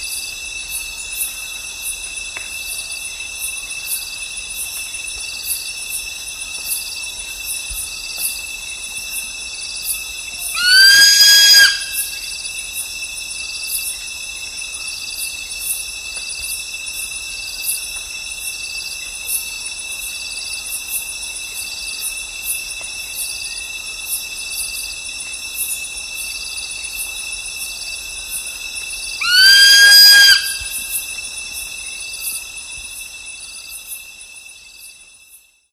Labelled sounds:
Buffy Fish Owl (Ketupa ketupu)
- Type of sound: song